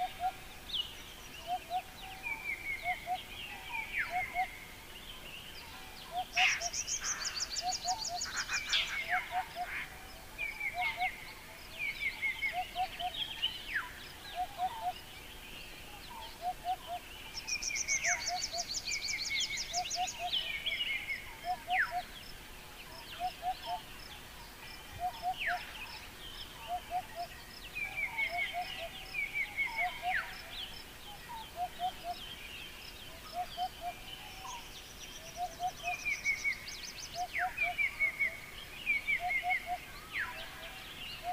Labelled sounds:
Eurasian Hoopoe (Upupa epops)
- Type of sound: song